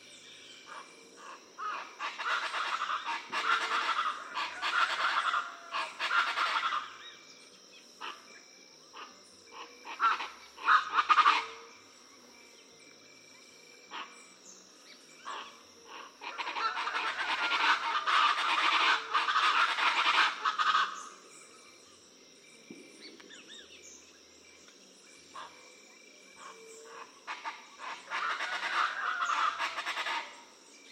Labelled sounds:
Colombian Chachalaca (Ortalis columbiana)
- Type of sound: call